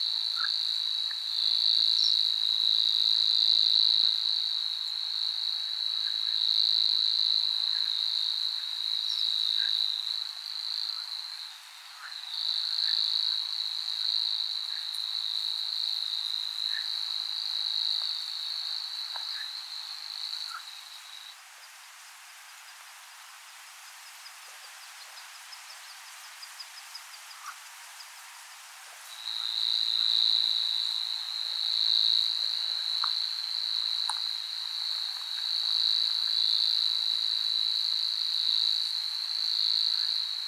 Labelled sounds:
Savi's Warbler (Locustella luscinioides)
- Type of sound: song
- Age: adult
- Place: Lauwersoog, Het Hogeland, Groningen, Netherlands
- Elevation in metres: 0
- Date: 2021-06-03 10:30